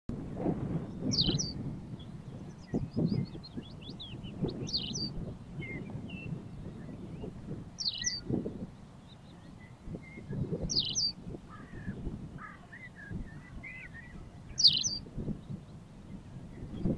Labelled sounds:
Tawny Pipit (Anthus campestris)
- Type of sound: song
- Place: Oder-Spree (near Spreenhagen), Brandenburg, Germany
- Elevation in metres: 40
- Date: 2015-05-10 06:40